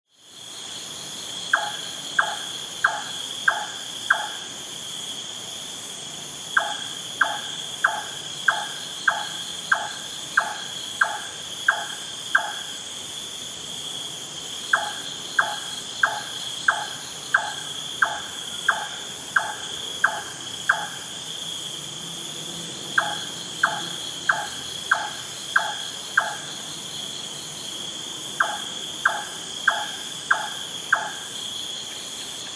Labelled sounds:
Large-tailed Nightjar (Caprimulgus macrurus)
- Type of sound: song
- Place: KSNP; Kuala Selangor, Selangor, Malaysia
- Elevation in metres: 10
- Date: 2015-12-25 21:00